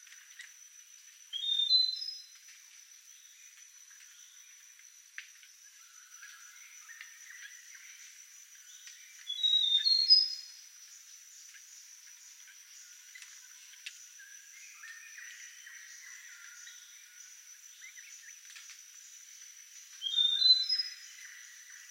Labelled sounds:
Yellow-bellied Warbler (Abroscopus superciliaris)
- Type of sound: song
- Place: Krung Ching, Nopphitam District, Nakhon Si Thammarat, Thailand
- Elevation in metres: 170
- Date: 2015-02-05 09:00